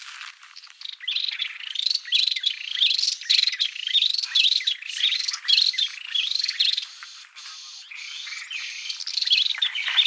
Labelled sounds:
Hunter's Cisticola (Cisticola hunteri)
- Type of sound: song
- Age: adult
- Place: Ngorongoro, Ngorongoro, Arusha Region, Tanzania
- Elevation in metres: 2300
- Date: 2024-04-05 14:00